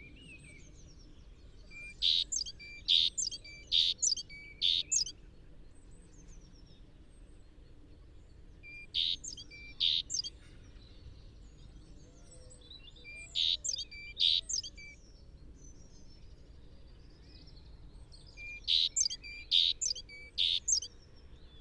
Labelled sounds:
Great Tit (Parus major)